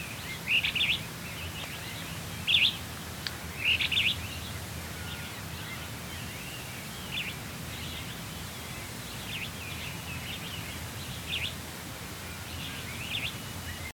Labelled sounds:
White-crested Elaenia (Elaenia albiceps)
- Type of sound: dawn song